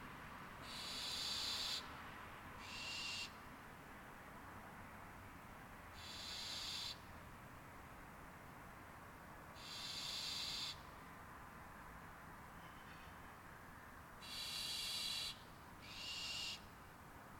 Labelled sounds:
Western Barn Owl (Tyto alba)